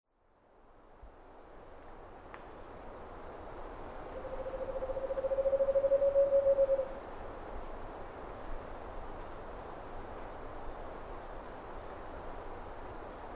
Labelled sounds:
Scaled Antpitta (Grallaria guatimalensis)
- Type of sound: song
- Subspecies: regulus
- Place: Orito, Putumayo, Colombia
- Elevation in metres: 900
- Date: 2016-07-21 10:00